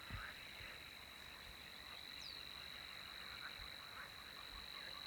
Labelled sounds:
Common Reed Bunting (Emberiza schoeniclus)
- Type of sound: call
- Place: Arrondissement d'Abbeville (near Ponthoile), Somme, Hauts-de-France, France
- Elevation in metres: 0
- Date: 2021-06-29 00:13